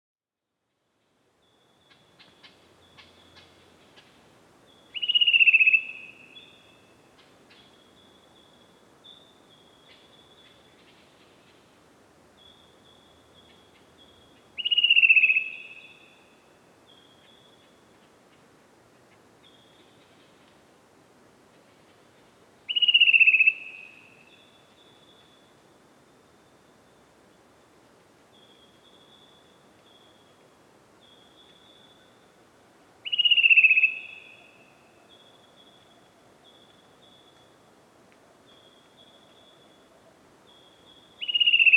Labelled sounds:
Fan-tailed Cuckoo (Cacomantis flabelliformis)
- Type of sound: song
- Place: Enfield State Forest, New South Wales, Australia
- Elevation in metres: 1100
- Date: 2020-06-26 06:30